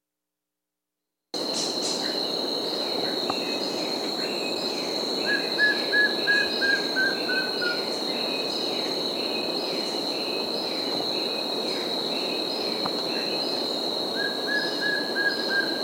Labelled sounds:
White-streaked Antvireo (Dysithamnus leucostictus)
- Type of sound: song
- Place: PNN Picachos, San vicente del Caguán, Caquetá, Colombia
- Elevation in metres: 1300
- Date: 1997-11-01